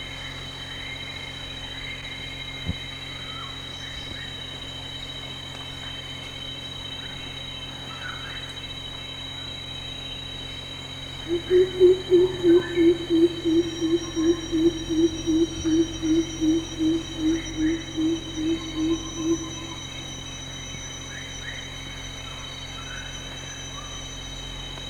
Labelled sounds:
Greater Coucal (Centropus sinensis)
- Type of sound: song